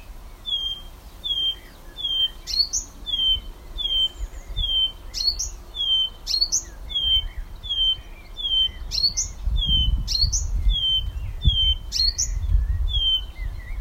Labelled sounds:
Blyth's Reed Warbler (Acrocephalus dumetorum)
- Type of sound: song